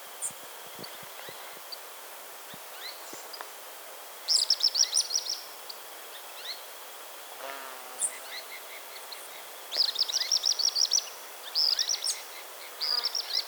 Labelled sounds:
Grey-rumped Swift (Chaetura cinereiventris)
- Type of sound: call
- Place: RNA Arrierito Antioqueño, Anorí, Antioquia, Colombia
- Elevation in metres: 1800
- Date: 2020-03-10 14:00